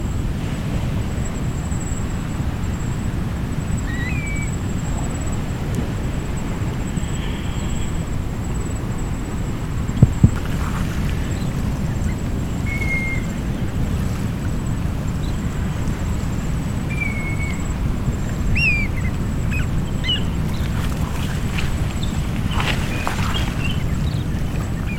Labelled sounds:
Eastern Osprey (Pandion cristatus)
- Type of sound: call
- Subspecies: cristatus
- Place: Puaskanai, Tsoilik, New Hanover, Papua New Guinea
- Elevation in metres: 0
- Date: 2014-02-19 07:30